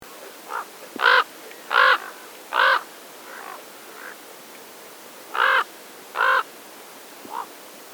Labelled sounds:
Chihuahuan Raven (Corvus cryptoleucus)
- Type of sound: call
- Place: near Arizona City, Pinal Co., Arizona, United States
- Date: 2008-02-22 08:30